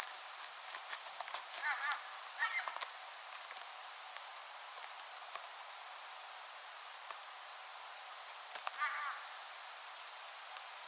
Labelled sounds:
Tundra Bean Goose (Anser serrirostris)
- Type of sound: nocturnal flight call
- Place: Bremerhaven, Bremen, Germany
- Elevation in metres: 10
- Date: 2020-10-06 03:30